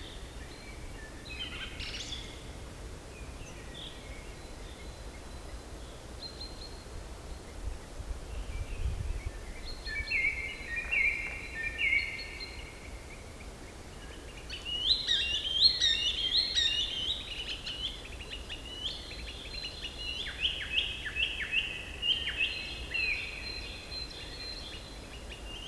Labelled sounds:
Green Sandpiper (Tringa ochropus)